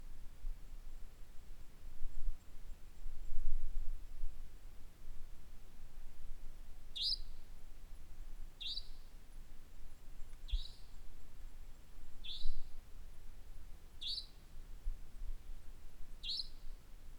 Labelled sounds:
Savanna Nightjar (Caprimulgus affinis)
- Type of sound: call, flight call, nocturnal flight call
- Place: Mathil, Kannur, Kerala, India
- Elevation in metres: 70
- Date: 2021-03-22 19:00